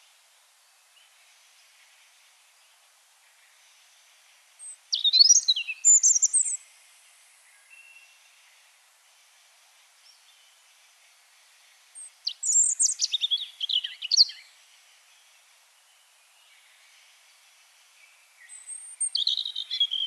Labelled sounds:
European Robin (Erithacus rubecula)
- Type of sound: song